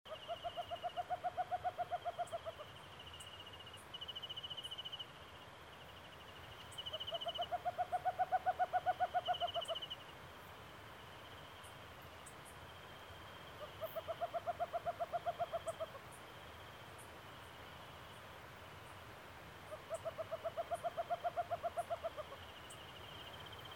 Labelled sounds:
Koepcke's Screech Owl (Megascops koepckeae)
- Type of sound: song
- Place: Peru Bosque Cachil, Peru
- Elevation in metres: 2500
- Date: 2010-07-25 19:00